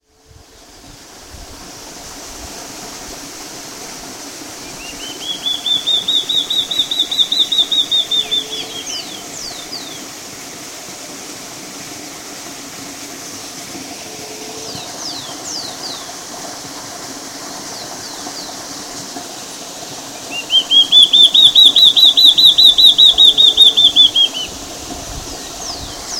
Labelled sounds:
Large-tailed Antshrike (Mackenziaena leachii)
- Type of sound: song
- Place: Linha Bonita, Gramado, Rio Grande do Sul state, Brazil
- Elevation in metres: 600
- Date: 2013-10-28 17:00